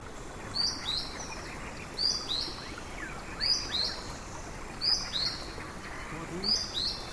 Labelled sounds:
Hodgson's Hawk-Cuckoo (Hierococcyx nisicolor)
- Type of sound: call
- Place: zhemgang, Bhutan
- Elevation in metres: 1200
- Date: 2016-04-13 17:30